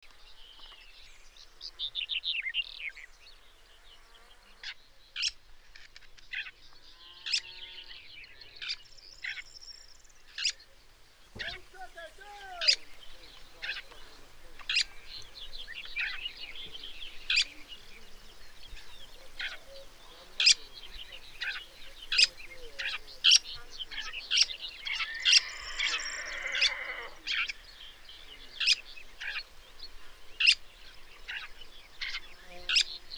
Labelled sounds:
Lesser Grey Shrike (Lanius minor)
- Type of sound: call, song
- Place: Kakheti, Georgia
- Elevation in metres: 750
- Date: 2009-05-24 08:30